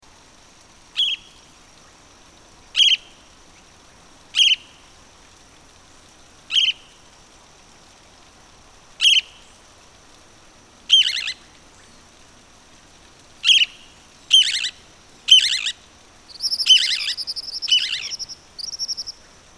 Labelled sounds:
Boat-billed Flycatcher (Megarynchus pitangua)
- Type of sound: call
- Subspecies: pitangua
- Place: Mirador de Lumbaqui, Sucumbios, Ecuador
- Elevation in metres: 830
- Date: 2011-07-25 14:00